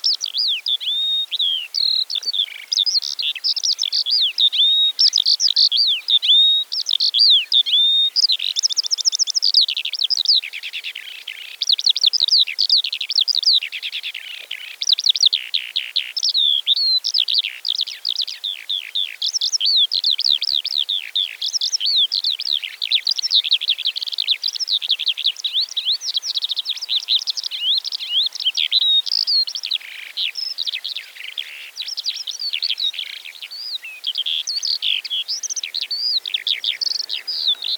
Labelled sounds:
Eurasian Skylark (Alauda arvensis)
- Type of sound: song